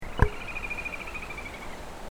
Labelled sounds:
Little Grebe (Tachybaptus ruficollis)
- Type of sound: call
- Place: Great Britain (near Empingham), Rutland, England, United Kingdom
- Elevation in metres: 70
- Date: 2022-01-05 11:00
- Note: Calls from bird near edge of pond